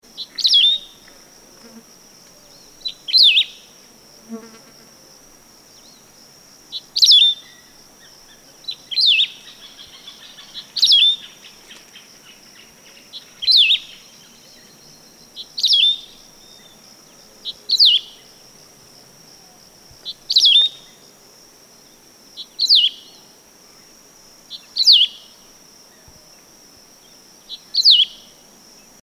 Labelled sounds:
Wedge-tailed Grass Finch (Emberizoides herbicola)
- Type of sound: canto
- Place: Cerrado da Fazenda Ecológica, Taquarucu-TO, Tocantins, Brazil
- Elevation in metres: 670
- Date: 2016-04-15 06:20
- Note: habitat:Cerrado; recorder:Sony PCM-M10; microphone:Sennheiser ME-066; volume setting:6.; weather:Ensolarado